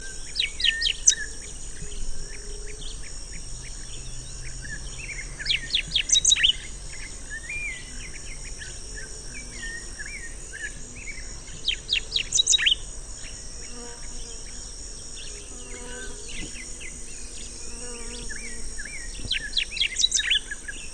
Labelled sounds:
Rusty Sparrow (Aimophila rufescens)
- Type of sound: song
- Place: Mecayapan, Veracruz, Mexico
- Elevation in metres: 550
- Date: 2017-06-28 10:00